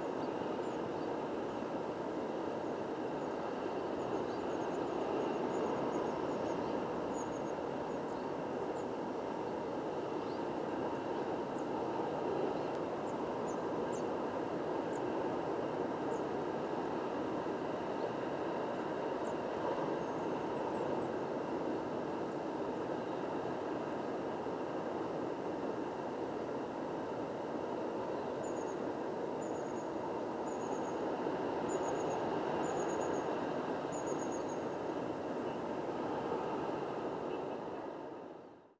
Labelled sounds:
Long-tailed Tit (Aegithalos caudatus)